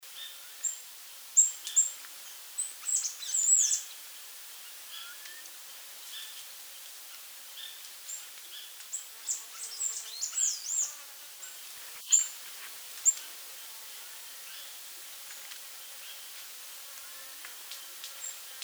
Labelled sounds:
Crimson-crowned Flowerpecker (Dicaeum nehrkorni)
- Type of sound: song
- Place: Wolo, Kolaka Regency, South East Sulawesi, Indonesia
- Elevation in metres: 2270
- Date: 2018-09-20 14:09